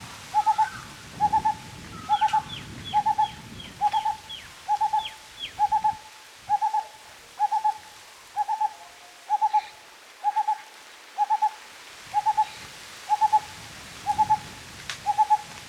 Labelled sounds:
Lineated Barbet (Psilopogon lineatus)
- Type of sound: song
- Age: adult
- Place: eBird hotspot: Baan Maka Nature Lodge, Kaeng Krachan, Thailand
- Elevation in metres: 130
- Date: 2023-02-09 13:06